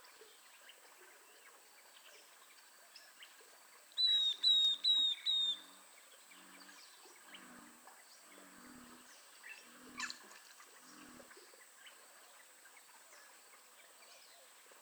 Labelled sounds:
Northern Beardless Tyrannulet (Camptostoma imberbe)
- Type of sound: call